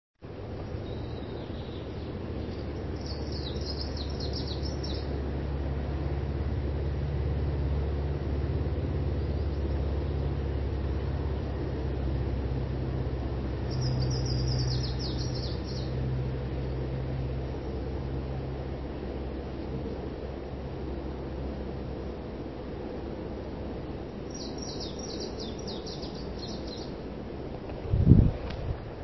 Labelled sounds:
Greenish Warbler (Phylloscopus trochiloides)
- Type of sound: song
- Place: Götene Municipality, Västra Götalands län, Sweden
- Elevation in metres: 60
- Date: 2018-07-01 10:00